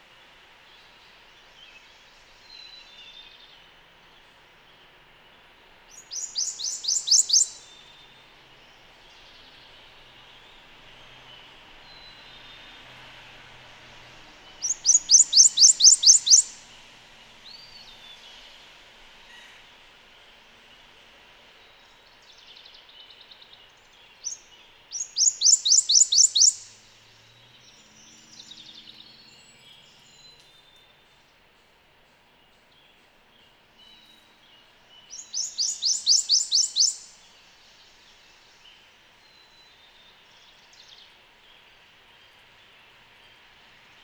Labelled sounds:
Prothonotary Warbler (Protonotaria citrea)